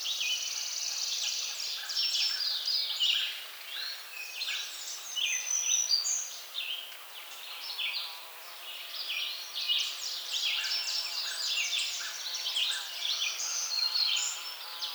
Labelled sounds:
Black-throated Green Warbler (Setophaga virens)
- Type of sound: song
- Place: GWNF, Road 374, Shenandoah County, Virginia, United States
- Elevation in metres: 650
- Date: 2023-05-15 11:06